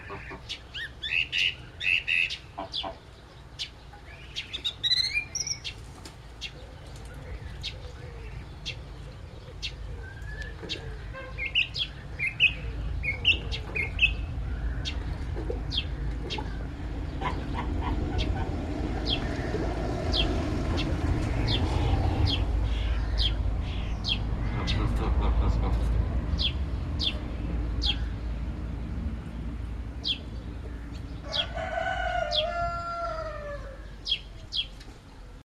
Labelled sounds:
Song Thrush (Turdus philomelos)
- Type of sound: song